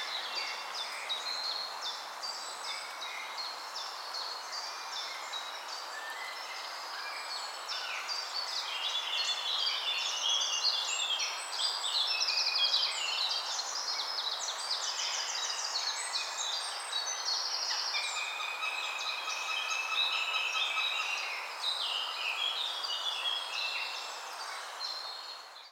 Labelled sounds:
Northern Goshawk (Accipiter gentilis)
- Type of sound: call